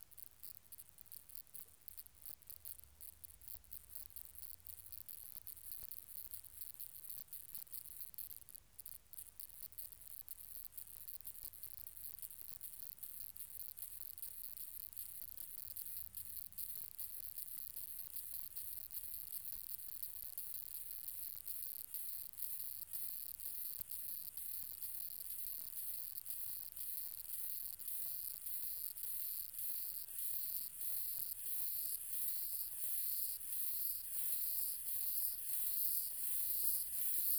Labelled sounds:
Stripe-winged Grasshopper (Stenobothrus lineatus)
- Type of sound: courtship song